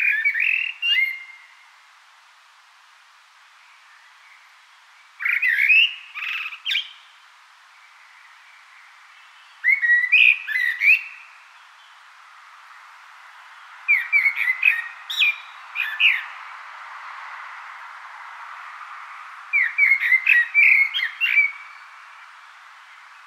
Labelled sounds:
Common Blackbird (Turdus merula)
- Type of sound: song